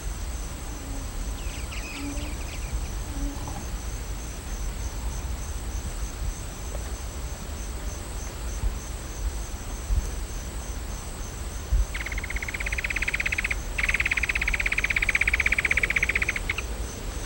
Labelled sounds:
Rusty-backed Antwren (Formicivora rufa)
- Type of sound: song